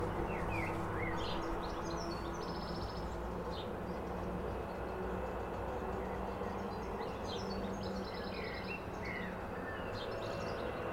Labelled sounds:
European Goldfinch (Carduelis carduelis)
- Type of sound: song
- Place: Tarragonès (near Cambrils), Tarragona, Catalunya, Spain
- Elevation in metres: 30
- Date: 2020-07-02 09:30